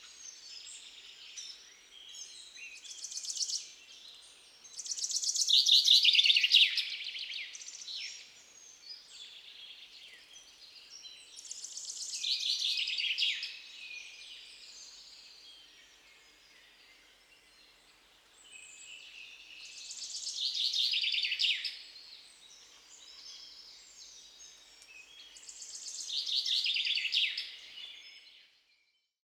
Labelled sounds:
Common Chaffinch (Fringilla coelebs)
- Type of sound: song